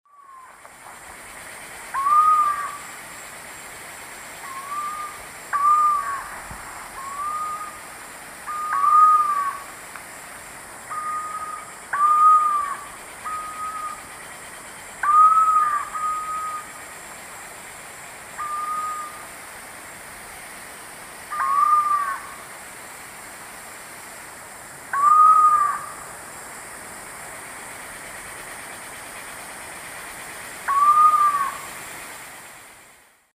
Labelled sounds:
Screaming Piha (Lipaugus vociferans)
- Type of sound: call
- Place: Orellana: 'Yuturi Lodge', s-bank Río Napo, Ecuador
- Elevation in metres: 220